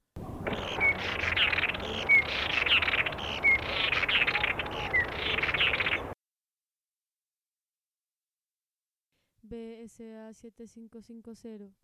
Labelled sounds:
Apolinar's Wren (Cistothorus apolinari)
- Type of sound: dueto
- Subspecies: apolinari
- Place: Humedal de Tibanica, Bosa, Bogotá D.C., Colombia
- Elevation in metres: 2546
- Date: 2000-06-01